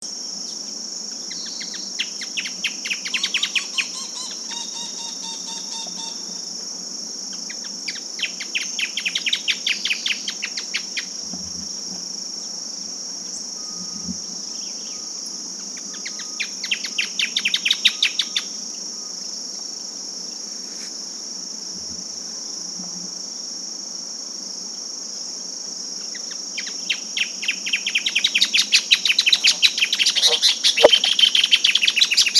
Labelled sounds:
Band-tailed Hornero (Furnarius figulus)
- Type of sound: song, couple song
- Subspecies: figulus
- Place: Itagimirim, Bahia, Brazil
- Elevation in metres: 320
- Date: 2014-08-23 07:00